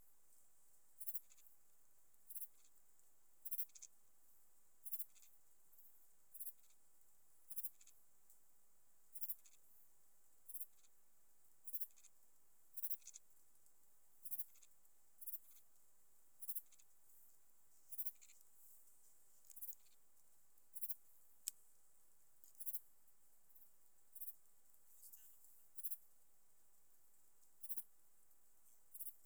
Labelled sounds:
Dark Bush-cricket (Pholidoptera griseoaptera)
- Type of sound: calling song
- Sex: male
- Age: adult
- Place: Grand Est, Vosges, Plombières-les-Bains, Les Oiseaux, France
- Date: 2019-09-07 21:03